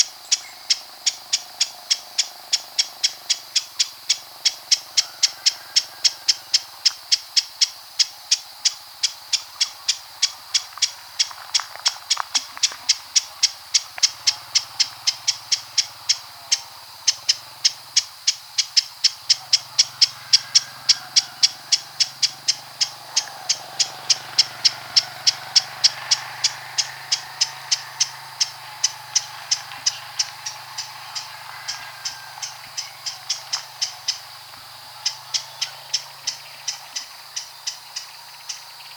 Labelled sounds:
Dalat Bush Warbler (Locustella idonea)
- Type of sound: call
- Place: Da Lat area, Lam Dong Province, Vietnam
- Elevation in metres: 1500
- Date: 2023-03-07 17:46